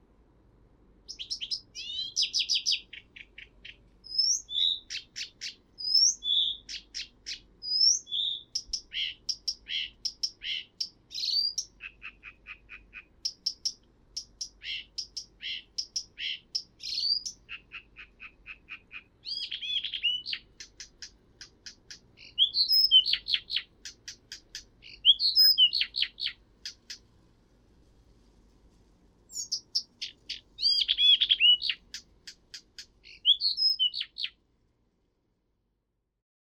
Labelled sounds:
Blyth's Reed Warbler (Acrocephalus dumetorum)
- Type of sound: song